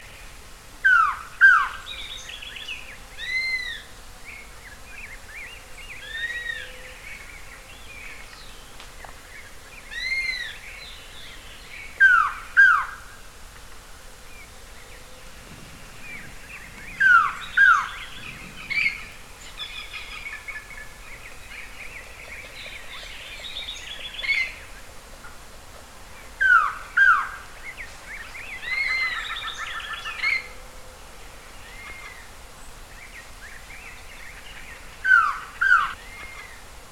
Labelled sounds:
Collared Trogon (Trogon collaris)
- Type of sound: song
- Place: Canyon del Sumidero, Chiapas, Mexico
- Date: 2003-04-15 09:15
- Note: ID certainty 100%. (Archiv. tape 167 side B track 4 seq. A)